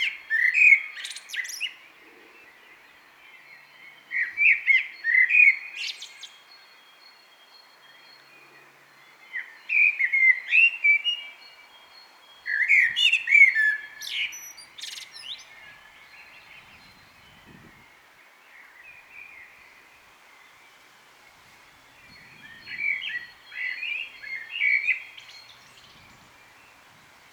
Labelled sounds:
Common Blackbird (Turdus merula)
- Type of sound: song